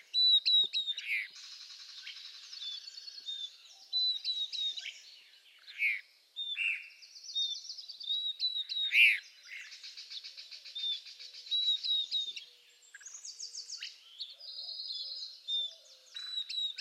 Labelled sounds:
Northern Beardless Tyrannulet (Camptostoma imberbe)
- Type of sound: dawn song